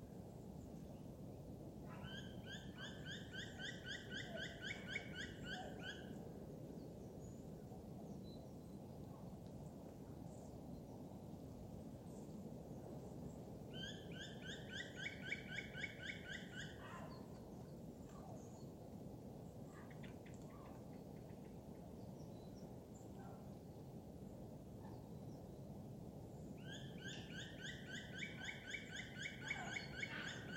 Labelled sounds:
Black Woodpecker (Dryocopus martius)
- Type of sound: call